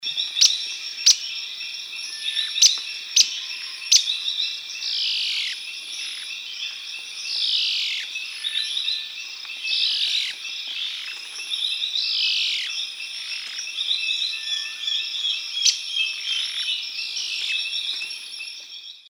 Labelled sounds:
Common Scale-backed Antbird (Willisornis poecilinotus)
- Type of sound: call
- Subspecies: gutturalis
- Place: Reserva Extrativista Alto Juruá. Lago Ceará, Brazil
- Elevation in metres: 225
- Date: 1999-09-23 06:19